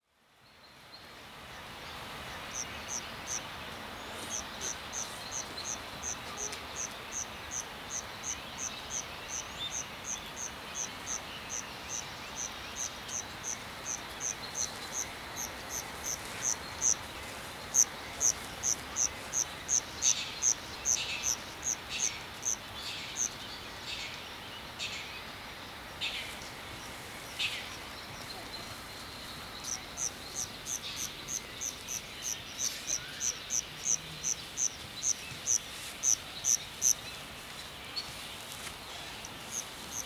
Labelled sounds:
Svercacheta siamensis
- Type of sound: calling song
- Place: Shanghai Botanical Garden, China
- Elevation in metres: 10
- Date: 2023-12-14 17:16